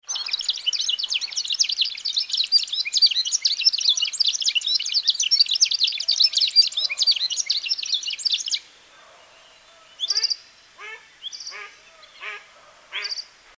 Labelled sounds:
Yellow-crowned Canary (Serinus flavivertex)
- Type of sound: call, song
- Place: Chelinda camp area, Nyika NP, Rumphi, Northern Region, Malawi
- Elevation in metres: 2300
- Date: 2023-10-05
- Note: Start mid-song